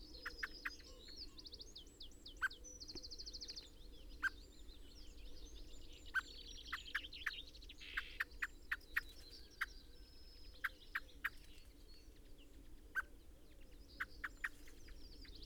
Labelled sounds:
Common Blackbird (Turdus merula)
- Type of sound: call
- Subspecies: merula
- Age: adult
- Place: Ryedale District (near Helperthorpe), North Yorkshire, England, United Kingdom
- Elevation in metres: 80
- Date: 2020-05-31 06:47
- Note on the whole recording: Blackbird call ... dpa 4060s in parabolic to MixPre3 ... not filtered ... background noise